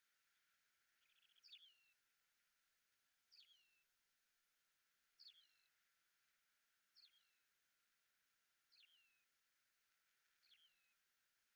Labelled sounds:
Tawny Pipit (Anthus campestris)
- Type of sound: song
- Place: Arrondissement de Narbonne (near Leucate), Aude, Occitanie, France
- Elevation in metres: 0
- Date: 2023-05-22 12:00